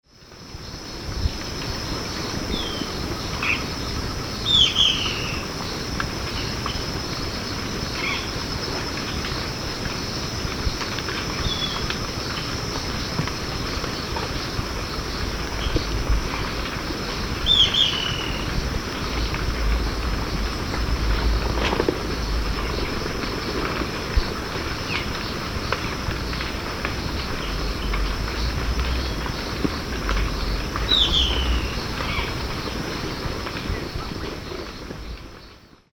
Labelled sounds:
Grey-breasted Flycatcher (Lathrotriccus griseipectus)
- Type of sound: song
- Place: Guayas: 13.5 km N Salanguillo, Ecuador
- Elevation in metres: 620
- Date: 1992-07-19 09:30